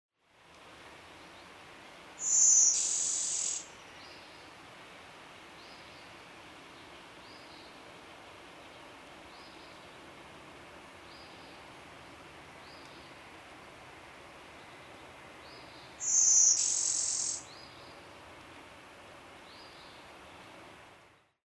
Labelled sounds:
Blue-winged Warbler (Vermivora cyanoptera)
- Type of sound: song
- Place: Baxter's Hollow, Sauk County, Wisconsin, United States
- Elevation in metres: 340
- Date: 2011-05-18 07:34